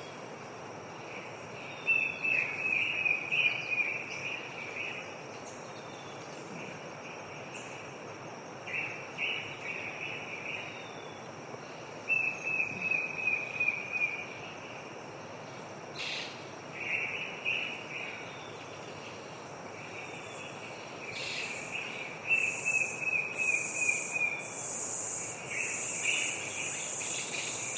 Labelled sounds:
White-shouldered Fire-eye (Pyriglena leucoptera)
- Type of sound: song